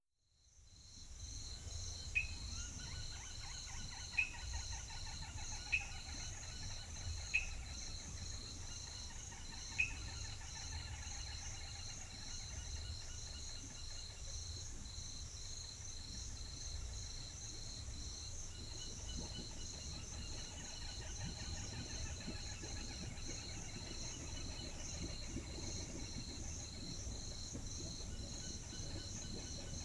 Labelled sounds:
Three-banded Courser (Rhinoptilus cinctus)
- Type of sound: call, song
- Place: Mfuwe Lodge, South Luangwa National Park, Zambia
- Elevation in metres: 550
- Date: 2022-05-17 23:15